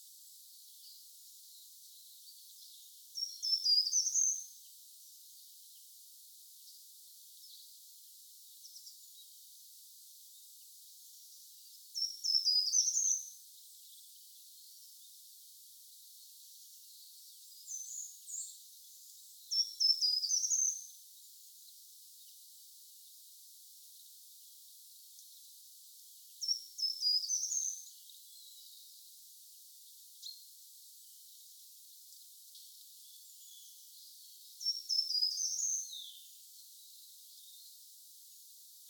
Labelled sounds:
Short-toed Treecreeper (Certhia brachydactyla)
- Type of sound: song